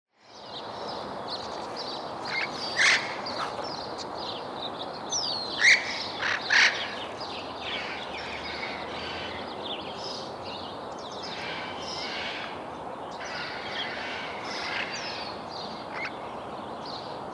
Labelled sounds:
Red-crowned Amazon (Amazona viridigenalis)
- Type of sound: call
- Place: Eagle Rock neighborhood, Los Angeles, Los Angeles County, California, United States
- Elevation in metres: 180
- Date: 2015-05-02 06:54
- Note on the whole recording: many feeding in junipers